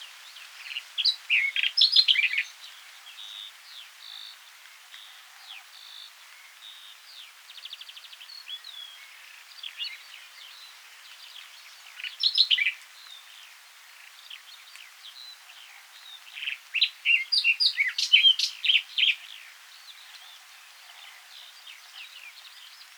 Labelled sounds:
Barred Warbler (Curruca nisoria)